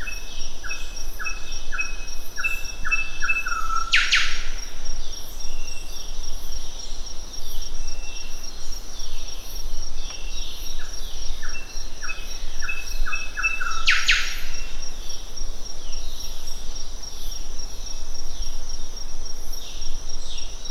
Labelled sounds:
Oriole Whistler (Pachycephala orioloides)
- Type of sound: call